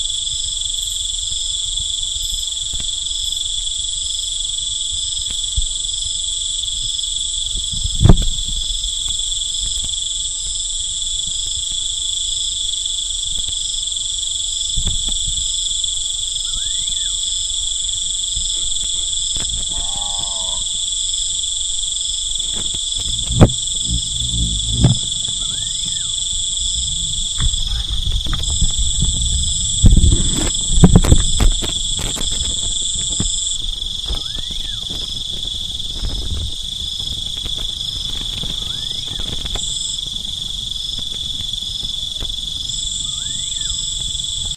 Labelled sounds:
Pauraque (Nyctidromus albicollis)
- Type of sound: song